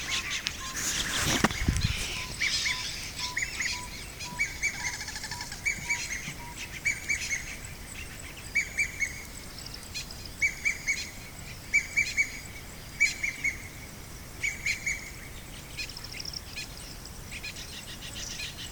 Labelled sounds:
Dark Chanting Goshawk (Melierax metabates)
- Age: adult
- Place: University Campus, Maiduguri, Borno, Nigeria
- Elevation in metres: 340
- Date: 2020-10-20 10:30
- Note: Bird stands taller than the Lizard Buzzard. At least two individuals in the general location and responding to each others calls. Generally low tree cover with sparse large trees mostly Faidherbia albida. Proximate to a residential area and a tarred road with low level vehicular traffic